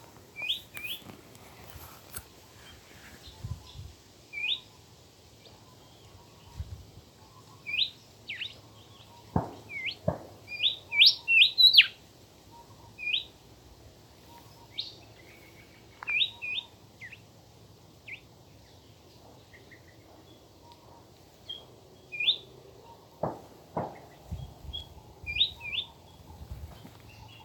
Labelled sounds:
Rufous Whistler (Pachycephala rufiventris)
- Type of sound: song
- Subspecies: falcata
- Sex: male
- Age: adult
- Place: Holmes, Darwin Municipality, Northern Territory, Australia
- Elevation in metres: 10
- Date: 2021-07-11 09:50
- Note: adult male vocalising while foraging (loud song phrase at 0:10); fainter vocalisation (e.g. 0:00-0:09) is mimicry by Lemon-bellied Flycatcher